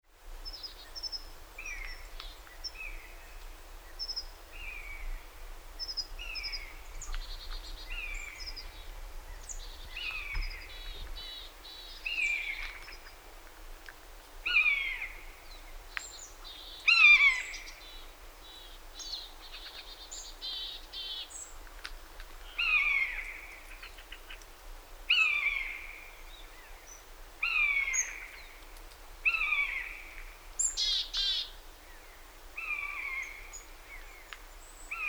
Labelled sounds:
Common Buzzard (Buteo buteo)
- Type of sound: flight call
- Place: Gmina Dzierzgowo, Mława County, mazowieckie, Poland
- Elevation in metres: 150
- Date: 2018-10-12 07:30